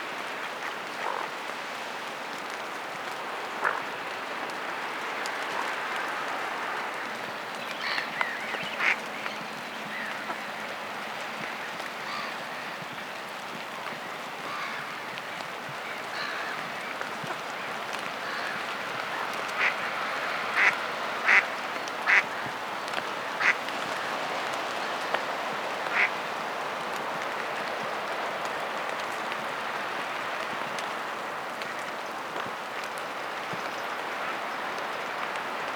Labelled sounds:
Greater Scaup (Aythya marila)
- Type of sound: alarm call, begging call
- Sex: female
- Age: juvenile
- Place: Reykjavík, Capital Region, Iceland
- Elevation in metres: 0
- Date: 2018-07-13 16:00